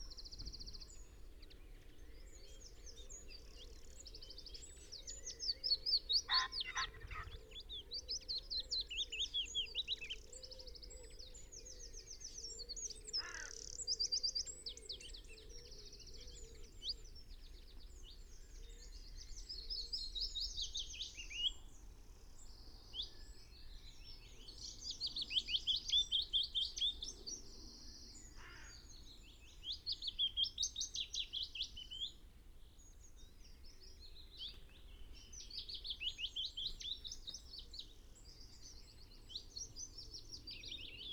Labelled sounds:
Willow Warbler (Phylloscopus trochilus)